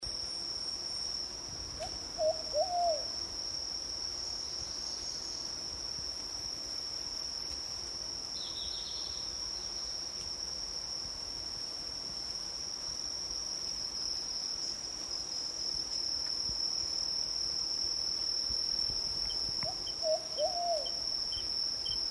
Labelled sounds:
Plumbeous Pigeon (Patagioenas plumbea)
- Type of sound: song
- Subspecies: pallescens
- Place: Sector El Zarza, Cordillera del Cóndor (Zamora Chinchipe), Ecuador
- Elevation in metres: 1600
- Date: 2012-11-10 10:00